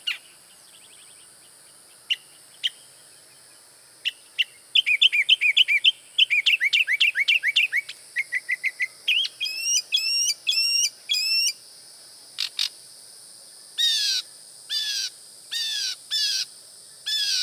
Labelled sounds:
Northern Mockingbird (Mimus polyglottos)
- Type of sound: song